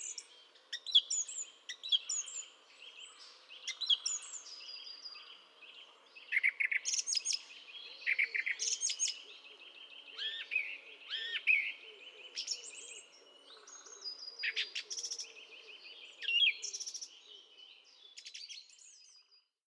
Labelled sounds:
Song Thrush (Turdus philomelos)
- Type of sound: song